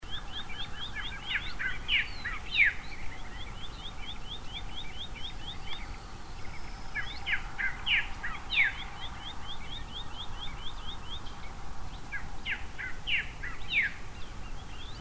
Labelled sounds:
Olivaceous Saltator (Saltator olivascens)
- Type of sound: song
- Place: Sabana Grande (aprox 20 km al W de la ciudad de Riohacha), Municipio Riohacha, La Guajira, Colombia
- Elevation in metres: 3
- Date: 2000-11-01